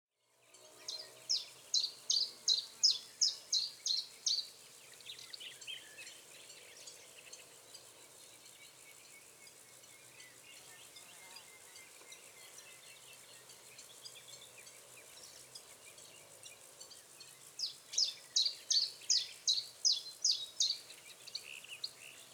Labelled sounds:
Common Chiffchaff (Phylloscopus collybita)
- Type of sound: song
- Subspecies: menzbieri
- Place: Darkesh, Maneh Va Samalqan, North Khorasan Province, Iran
- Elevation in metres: 1400
- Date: 2022-04-29 13:10